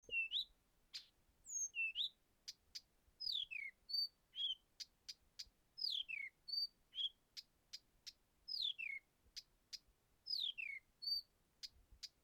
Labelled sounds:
Blyth's Reed Warbler (Acrocephalus dumetorum)
- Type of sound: song
- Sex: male
- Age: adult
- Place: Uppsala, Uppsala län, Sweden
- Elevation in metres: 20
- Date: 2020-07-02 00:30